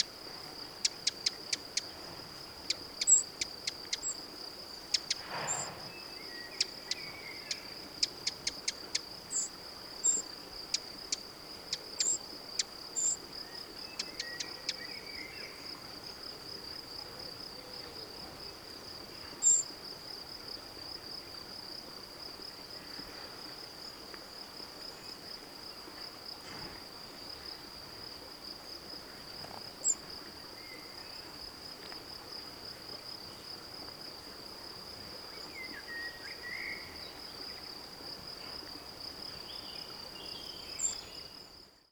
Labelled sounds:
Eurasian Wren (Troglodytes troglodytes)